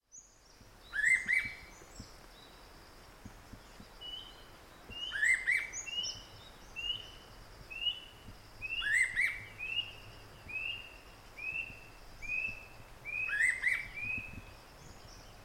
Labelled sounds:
Ornate Pitta (Pitta concinna)
- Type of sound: call
- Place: Behind Blue Beach, Indonesia
- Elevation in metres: 40
- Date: 2017-07-18 12:30
- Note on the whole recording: Bird seen and calling to playback in degraded, secondary forest along track just behind beach. Calling from perches in middle layer and moving to circle tape. Note that location co-ordinates are approximate